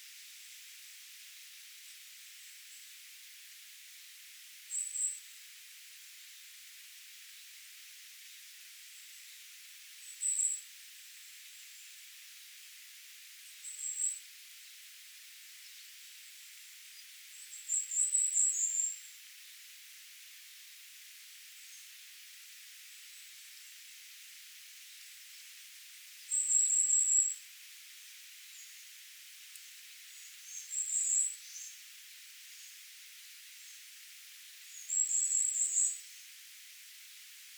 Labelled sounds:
Goldcrest (Regulus regulus)
- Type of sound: call